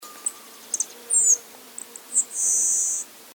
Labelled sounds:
LeConte's Sparrow (Ammodramus leconteii)
- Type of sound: song
- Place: Foam Lake No. 276 (near Margo), Division No. 10, Saskatchewan, Canada
- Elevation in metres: 550
- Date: 2013-06-22 00:37
- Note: Single "flight song" given while perched, recorded at ~3 metres distance on iPhone